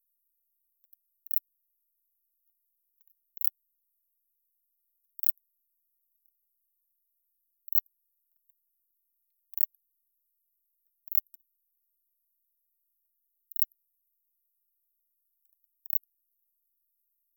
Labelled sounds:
Mediterranean Katydid (Phaneroptera nana)
- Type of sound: calling song